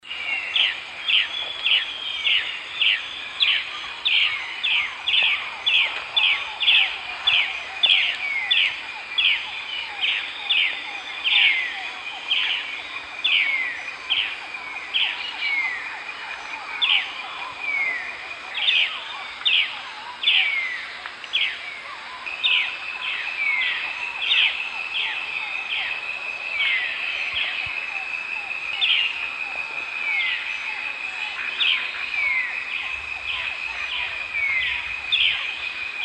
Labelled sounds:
Three-striped Flycatcher (Conopias trivirgatus)
- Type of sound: call, song
- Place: Parque Estadual Chandless, Santa Rosa do Purus, Acre, Brazil
- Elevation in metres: 260
- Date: 2008-08-03 7:15
- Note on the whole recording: DCB 622-5